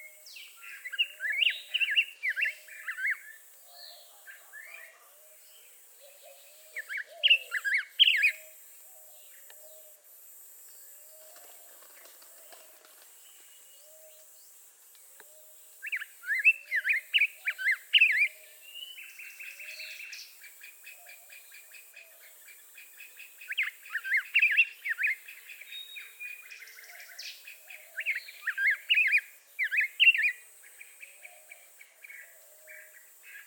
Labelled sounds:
Yellow Grosbeak (Pheucticus chrysopeplus)
- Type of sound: song